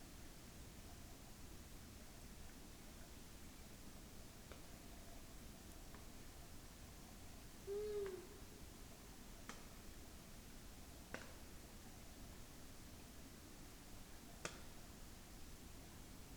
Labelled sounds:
Long-eared Owl (Asio otus)